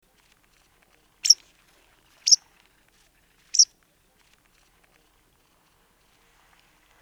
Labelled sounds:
Plain-backed Pipit (Anthus leucophrys)
- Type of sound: call
- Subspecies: saphiroi
- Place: Liben Plain, Ethiopia
- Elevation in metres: 1600
- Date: 2015-01-04 07:20
- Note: calls from a bird flushing in front of me on an open, overgrazed plain